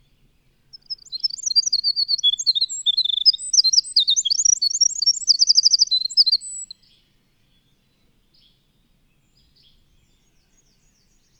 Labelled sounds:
Winter Wren (Troglodytes hiemalis)
- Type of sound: song
- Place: Stone Chimney, Brule River State Forest, Douglas County, WIsconsin., United States
- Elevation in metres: 308
- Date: 2012-06-07 05:30